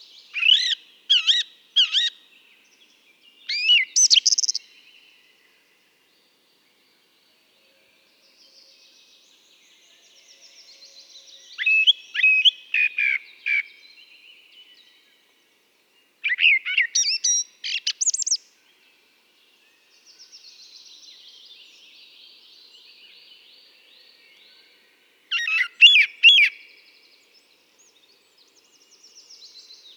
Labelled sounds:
Song Thrush (Turdus philomelos)
- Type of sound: song